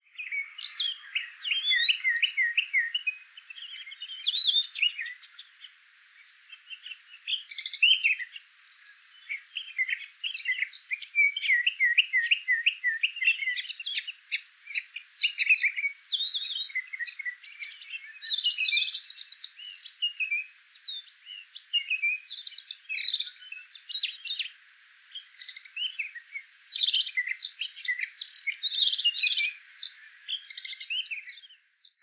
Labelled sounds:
White-throated Robin-Chat (Cossypha humeralis)
- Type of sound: song
- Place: Klerksdorp, Southern DC, North West, South Africa
- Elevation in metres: 1400
- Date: 2019-06-22 07:00
- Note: Bird not often seen in this area